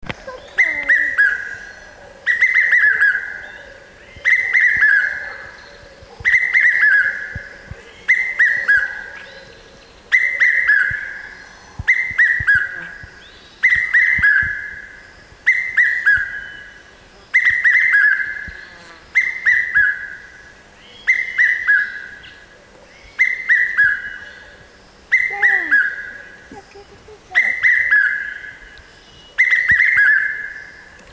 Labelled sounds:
Red-chested Cuckoo (Cuculus solitarius)
- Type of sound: song
- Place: Lake Nakuru National Park, Kenya
- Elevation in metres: 1700
- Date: 2011-05-15